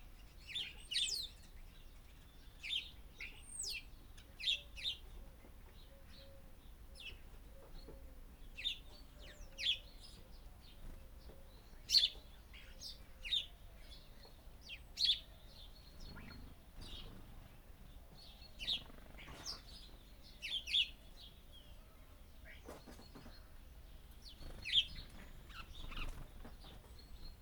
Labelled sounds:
House Sparrow (Passer domesticus)